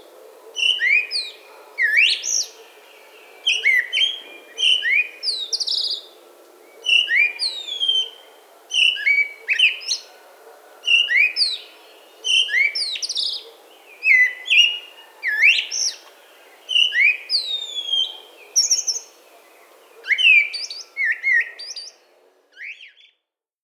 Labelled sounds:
Great Thrush (Turdus fuscater)
- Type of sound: song